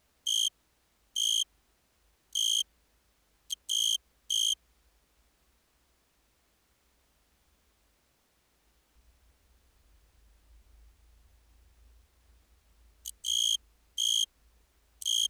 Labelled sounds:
Tree Cricket (Oecanthus pellucens)
- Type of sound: calling song